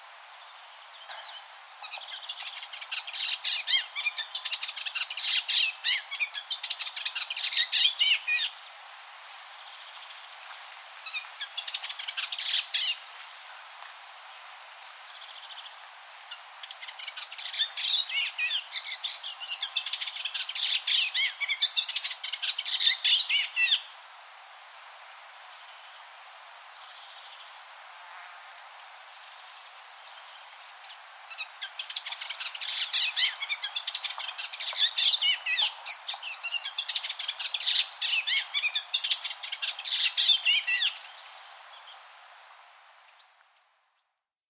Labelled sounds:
Eastern Olivaceous Warbler (Iduna pallida)
- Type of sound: song
- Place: Avakas Gorge, Cyprus
- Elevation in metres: 160
- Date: 2016-04-07 16:30